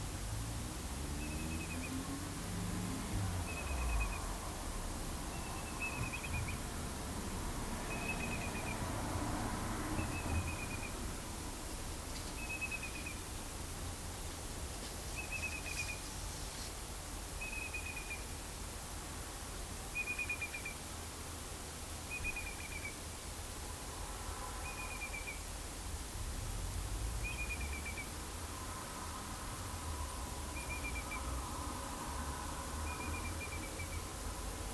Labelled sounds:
Eurasian Whimbrel (Numenius phaeopus)
- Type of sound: call, flight call, nocturnal flight call
- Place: Flamborough, East Riding of Yorkshire, United Kingdom
- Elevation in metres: 40
- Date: 2022-05-14 23:59